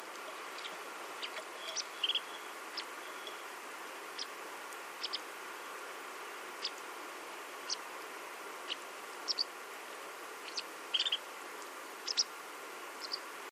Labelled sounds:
Snow Bunting (Plectrophenax nivalis)
- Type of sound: call, flight call
- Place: Arrondissement de Saint-Brieuc (near Binic-Étables-sur-Mer), Côtes-d'Armor, Bretagne, France
- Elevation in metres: 10
- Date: 2023-01-18 09:30